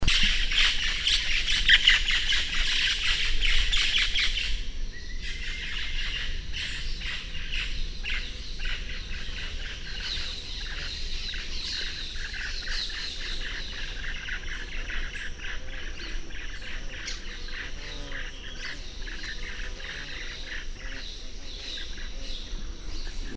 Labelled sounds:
Scaly-headed Parrot (Pionus maximiliani)
- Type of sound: flight call
- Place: Ubatuba, SP. Folha Seca, Brazil
- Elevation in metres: 10
- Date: 2007-04-01 08:01